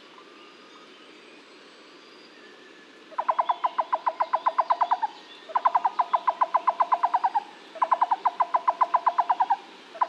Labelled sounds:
Chinese Barbet (Psilopogon faber)
- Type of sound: song